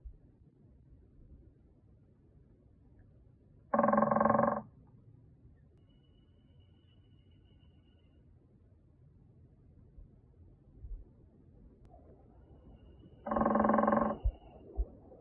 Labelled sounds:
Northern Flicker (Colaptes auratus)
- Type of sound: call, drumming
- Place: Kingman, Mohave County, Arizona, United States
- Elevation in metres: 2100
- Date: 2021-04-08 09:30
- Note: 2 or 3 birds vocalizing. I deleted an interval of silence a few seconds long between bouts of drumming of the close bird, kek calls audible from more distant bird(s)